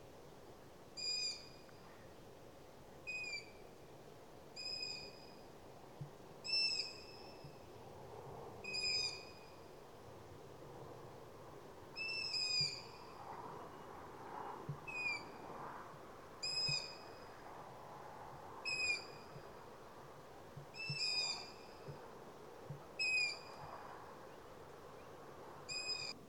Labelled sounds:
Long-eared Owl (Asio otus)
- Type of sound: begging call